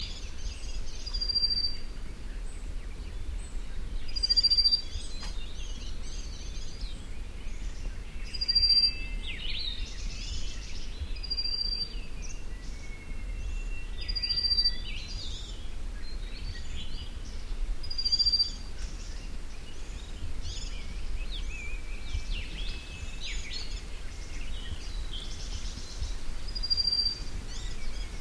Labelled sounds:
Rufous-faced Warbler (Abroscopus albogularis)
- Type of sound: song
- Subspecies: fulvifacies
- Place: Hunan province, Bai Yun Zhen, China
- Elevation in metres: 150
- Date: 2010-06-26